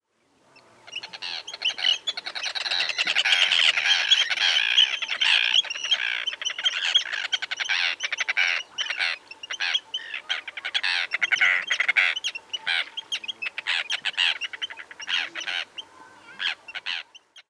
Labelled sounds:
Arctic Tern (Sterna paradisaea)
- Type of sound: alarm call, call, flight call
- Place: Holm, Øksnes, Nordland, Norway
- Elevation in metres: 0
- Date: 2021-06-12 19:45